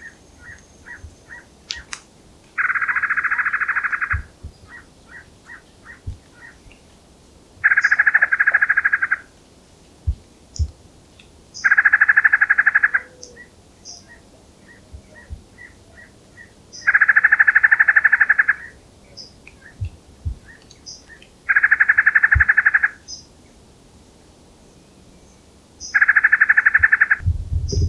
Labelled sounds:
Planalto Slaty Antshrike (Thamnophilus pelzelni)
- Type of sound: call